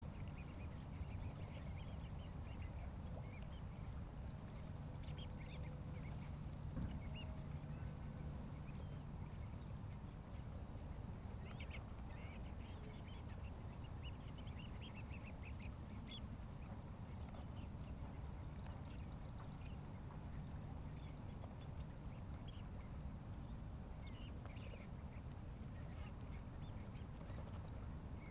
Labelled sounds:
Red-throated Pipit (Anthus cervinus)
- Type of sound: flight call
- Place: Novocheboksarsk, gorod Novocheboksarsk, Chuvashia, Russian Federation
- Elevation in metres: 50
- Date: 2013-09-22 10:30